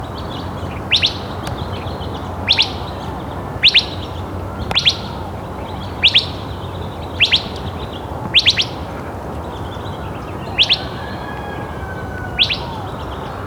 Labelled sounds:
Curve-billed Thrasher (Toxostoma curvirostre)
- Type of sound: alarm call
- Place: Parque Estatal Cerro Punhuato, Mexico
- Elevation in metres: 2200
- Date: 2012-04-03 11:00
- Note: Habitat: Subtropical Dry Shrubland